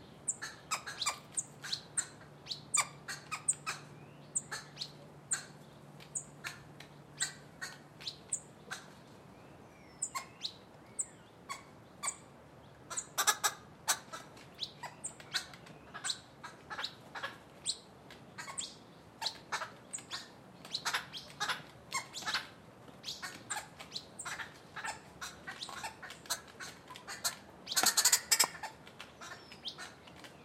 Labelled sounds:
Green Wood Hoopoe (Phoeniculus purpureus)
- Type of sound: call